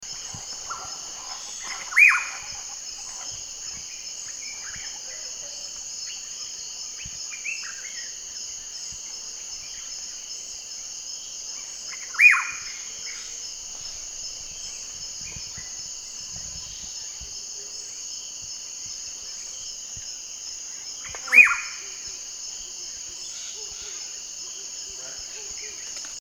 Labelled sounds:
Black-headed Oriole (Oriolus larvatus)
- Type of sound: song
- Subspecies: angolensis
- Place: Dzalamyama - s of lodge nr dambo, Central Region, Malawi
- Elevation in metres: 1200
- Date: 2015-12-12 08:20